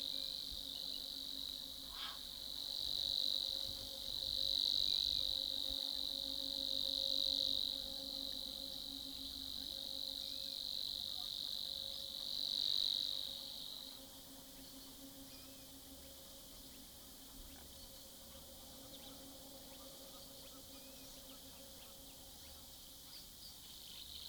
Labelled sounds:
Savi's Warbler (Locustella luscinioides)
- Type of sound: song